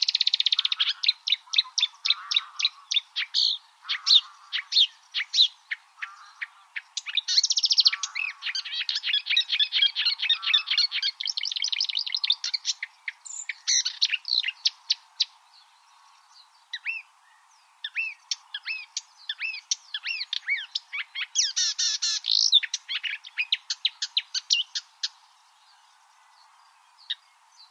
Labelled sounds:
Marsh Warbler (Acrocephalus palustris)
- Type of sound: song